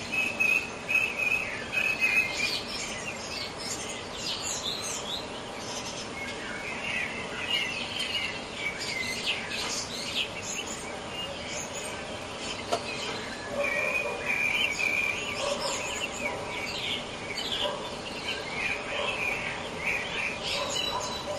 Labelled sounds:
Song Thrush (Turdus philomelos)
- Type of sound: song